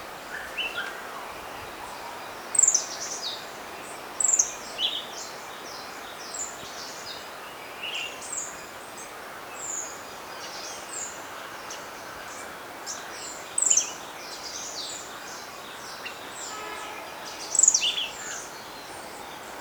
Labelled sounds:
Pale-billed Flowerpecker (Dicaeum erythrorhynchos)
- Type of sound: song